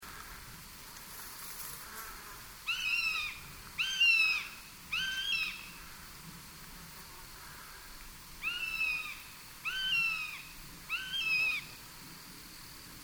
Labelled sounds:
Common Buzzard (Buteo buteo)
- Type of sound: call
- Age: juvenile
- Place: Espagnac-Sainte-Eulalie, Lot, Languedoc-Roussillon Midi-Pyrénées, France
- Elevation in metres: 340
- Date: 2016-08-04 11:00
- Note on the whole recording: Bird in flight making circles